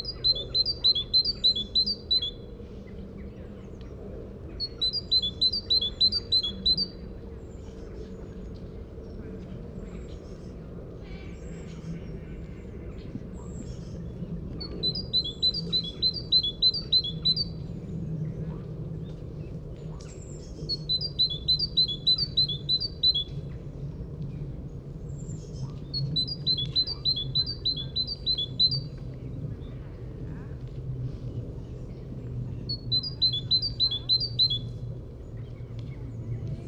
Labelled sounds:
Great Tit (Parus major)
- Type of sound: song